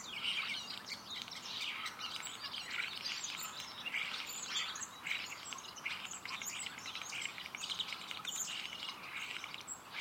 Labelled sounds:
Common Starling (Sturnus vulgaris)